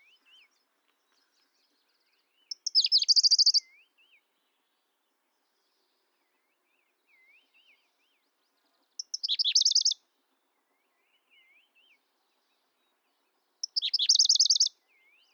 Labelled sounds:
Yellow-streaked Warbler (Phylloscopus armandii)
- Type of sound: song